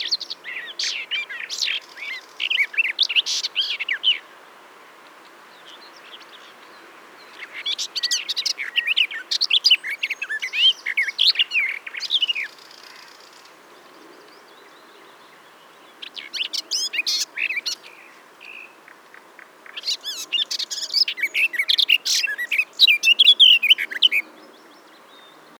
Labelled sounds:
Garden Warbler (Sylvia borin)
- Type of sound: song